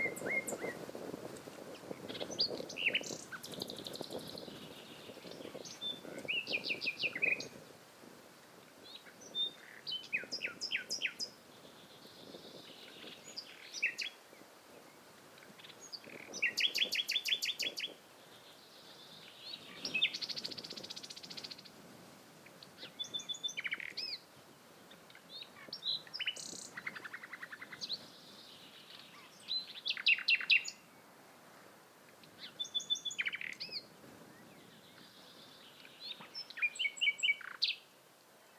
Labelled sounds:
Common Nightingale (Luscinia megarhynchos)
- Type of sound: song